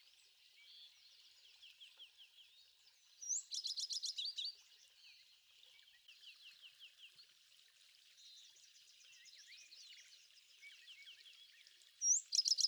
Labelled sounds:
Oaxaca Sparrow (Aimophila notosticta)
- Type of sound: song
- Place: San Agustín Etla, San Agustín Etla, Oaxaca, Mexico
- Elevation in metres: 1800
- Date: 2023-05-06 06:33